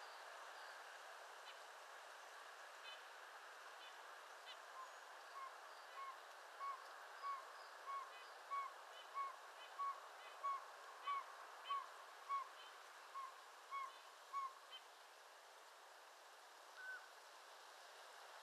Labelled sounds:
Mountain Pygmy Owl (Glaucidium gnoma)
- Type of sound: call